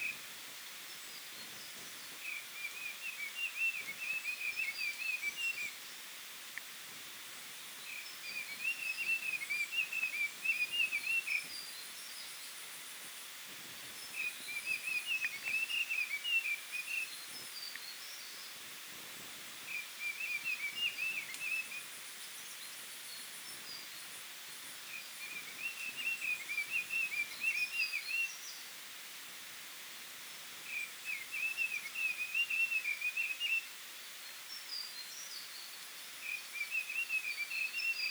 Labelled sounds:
Blue-fronted Blue Flycatcher (Cyornis hoevelli)
- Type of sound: song